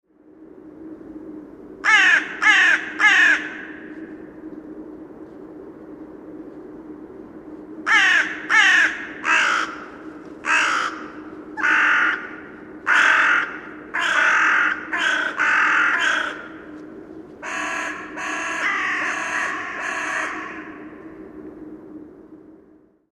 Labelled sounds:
Carrion Crow (Corvus corone)
- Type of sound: call
- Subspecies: corone
- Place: Mannheim, Baden Württemberg, Germany
- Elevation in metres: 97
- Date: 2010-03-05 6:00
- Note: Morning talk in a roosting tree